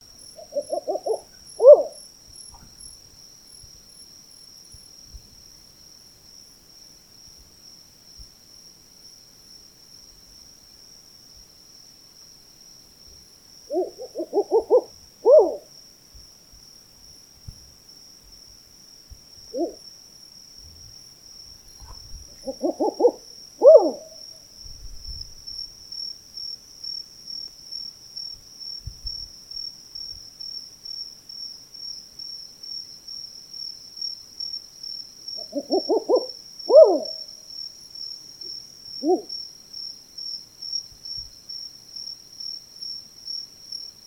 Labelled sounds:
Black-banded Owl (Strix huhula)
- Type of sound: call, song
- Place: Santa Rita do Novo Destino, Goiás, Chácara Jayrson, Brazil
- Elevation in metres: 500
- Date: 2021-02-01 5:07